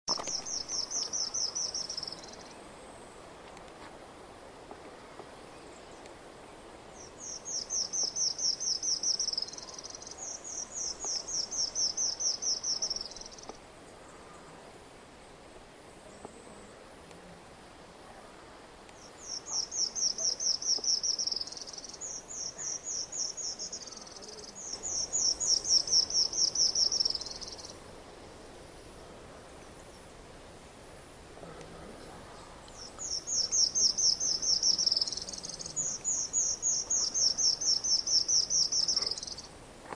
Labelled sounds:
Stripe-throated Jery (Neomixis striatigula)
- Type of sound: song
- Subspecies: pallidior
- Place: Parc Mosa, Mangily, Ifaty, Toliara II, Toliara, Madagascar
- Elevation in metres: 20
- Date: 2013-12-14 06:00